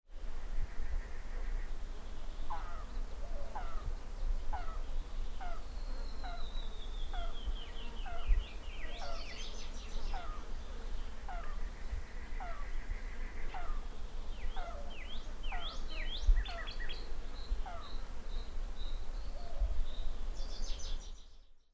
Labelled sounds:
Yellow-billed Cuckoo (Coccyzus americanus)
- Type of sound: song
- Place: Montosa Canyon, Santa Cruz County, Arizona, United States
- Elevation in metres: 1400
- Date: 2012-07-23 09:33
- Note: The call was coming from mesquite-hackberry thicket along the creek, surrounded by desert scrub